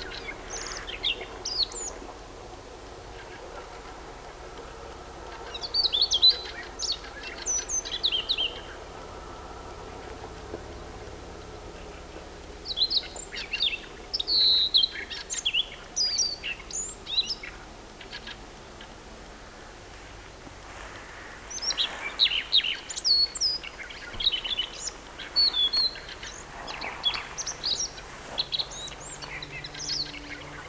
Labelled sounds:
Siberian Rubythroat (Calliope calliope)
- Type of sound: song